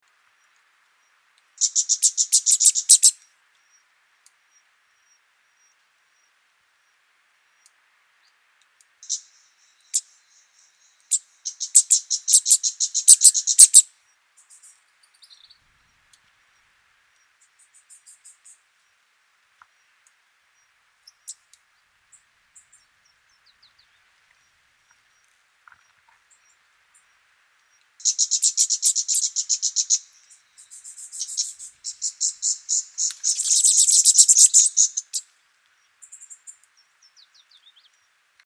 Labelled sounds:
Oriente Warbler (Teretistris fornsi)
- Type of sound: song
- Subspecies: fornsi
- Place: Cayo Peradon Grande, Cuba
- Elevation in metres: 0
- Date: 2015-04-08